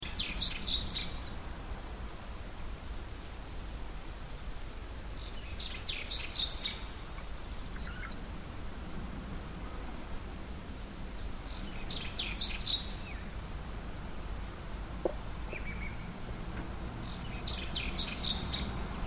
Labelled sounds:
Lark-like Bunting (Emberiza impetuani)
- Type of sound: call
- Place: Cradock, Stormberg District, Eastern Cape, South Africa
- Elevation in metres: 1100
- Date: 2016-04-07 09:30